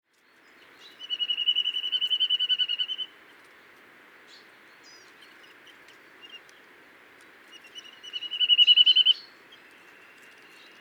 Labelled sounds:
Corsican Nuthatch (Sitta whiteheadi)
- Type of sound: song
- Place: Georges de la Restonica, Corsica, France
- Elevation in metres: 850
- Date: 2018-04-07 10:01